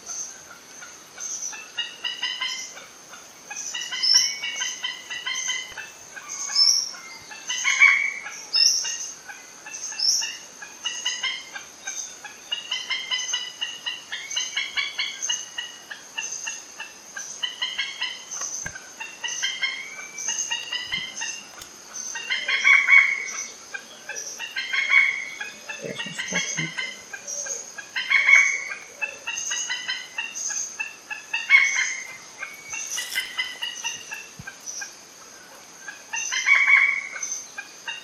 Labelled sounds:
Grey-cowled Wood Rail (Aramides cajaneus)
- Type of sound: alarm call